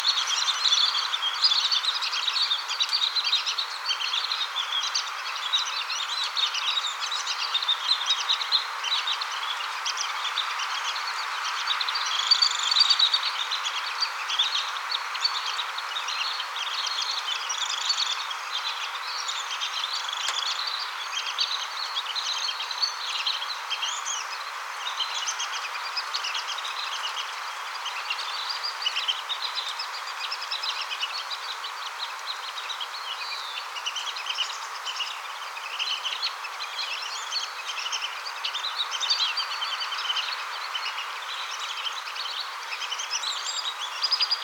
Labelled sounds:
Pygmy Nuthatch (Sitta pygmaea)
- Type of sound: call
- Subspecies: melanotis
- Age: adult
- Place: Flagstaff, Coconino County, Arizona, United States
- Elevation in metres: 2400
- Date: 2020-07-18 06:39